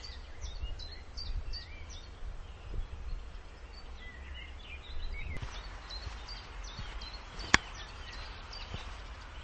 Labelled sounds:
Common Chiffchaff (Phylloscopus collybita)
- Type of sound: song
- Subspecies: collybita
- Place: Gmina Kęty (near Kęty), Powiat oświęcimski, Małopolskie, Poland
- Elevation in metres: 280
- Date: 2021-05-21 18:45